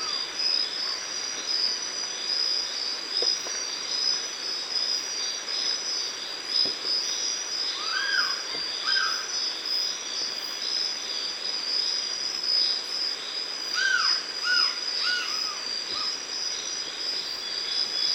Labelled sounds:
Moluccan Owlet-nightjar (Aegotheles crinifrons)
- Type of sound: song